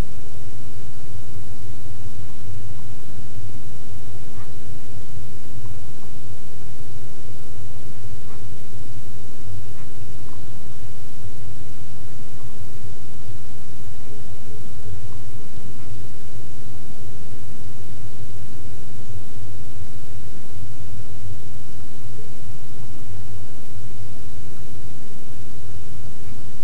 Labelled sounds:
Western Cattle Egret (Bubulcus ibis)
- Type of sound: nocturnal flight call